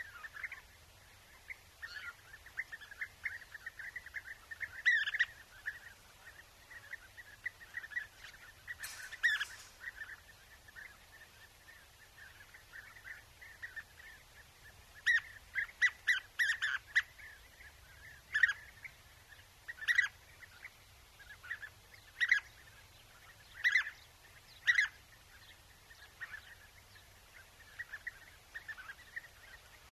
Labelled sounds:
European Bee-eater (Merops apiaster)